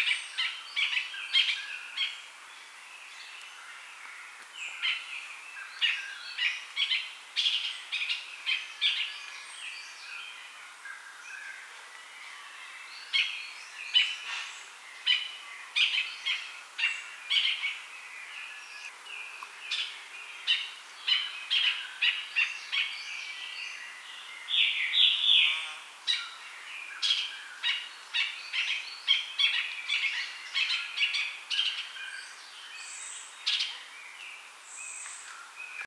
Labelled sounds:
Yellow-streaked Greenbul (Phyllastrephus flavostriatus)
- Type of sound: call